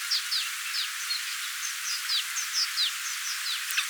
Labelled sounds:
Kilombero Weaver (Ploceus burnieri)
- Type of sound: call
- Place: Kilombero river (sailing on the river), near Ifakara bridge, Ulanga, Morogoro Region, Tanzania
- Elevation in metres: 245
- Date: 2019-06-29 10:03